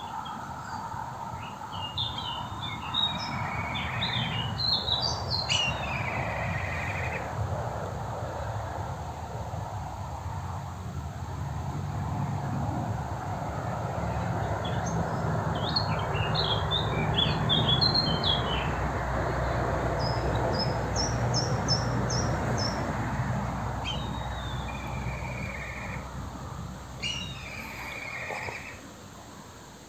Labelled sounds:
Black Kite (Milvus migrans)
- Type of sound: song